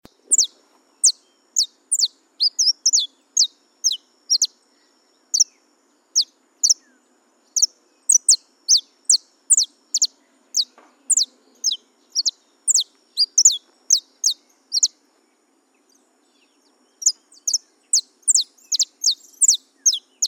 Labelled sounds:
Saffron Finch (Sicalis flaveola)
- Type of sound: dawn song
- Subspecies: pelzelni
- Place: 10 km S Pocone on Transpantaneira, Mato Grosso, Brazil
- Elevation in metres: 115
- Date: 2011-02-23 05:40
- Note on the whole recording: Natural song from the second male that fought with that featured in XC75693, post-fight. Presumably the victor of that fight. Song less musical, more typical